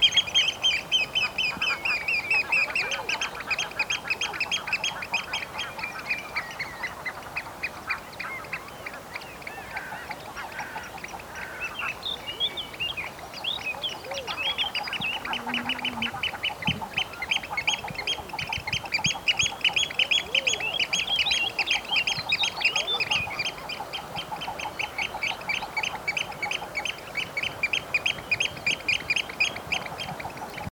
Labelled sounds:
Eurasian Oystercatcher (Haematopus ostralegus)
- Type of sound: display song